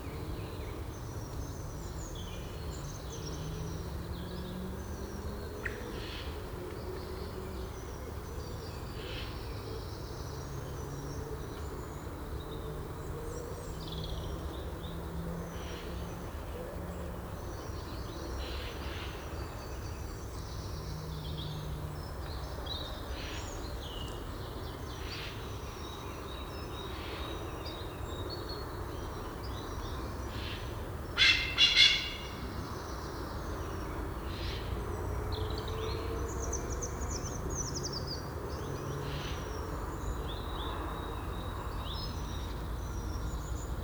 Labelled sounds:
Lady Amherst's Pheasant (Chrysolophus amherstiae)
- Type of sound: call